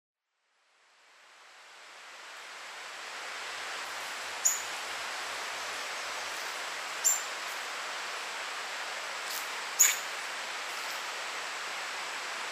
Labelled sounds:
Yellow-olive Flatbill (Tolmomyias sulphurescens)
- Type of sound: call
- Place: El Eden del Combeima, Ibagué, Tolima, Colombia
- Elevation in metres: 1600
- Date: 2022-11-19 08:07